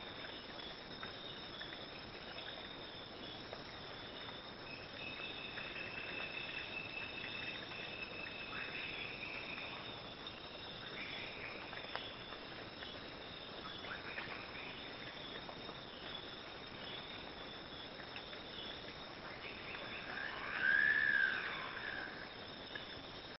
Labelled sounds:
Wattled Guan (Aburria aburri)
- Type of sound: call